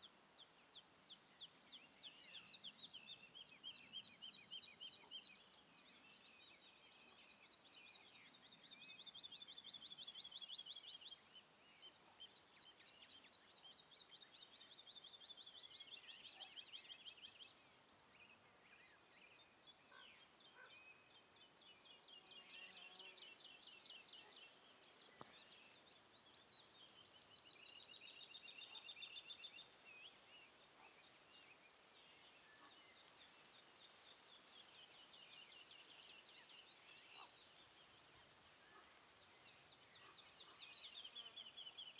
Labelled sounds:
Woodlark (Lullula arborea)
- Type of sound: song